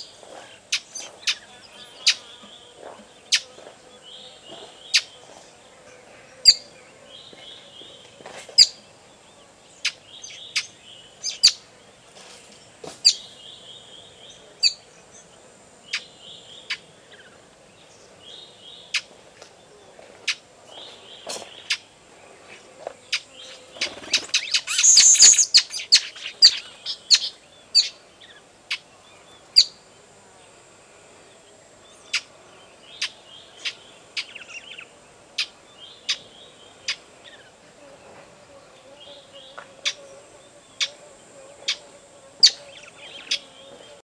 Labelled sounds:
Red-headed Weaver (Anaplectes rubriceps)
- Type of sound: song